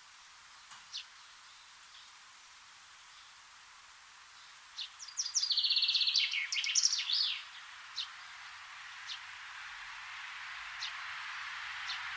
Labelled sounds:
Common Chaffinch (Fringilla coelebs)
- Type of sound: song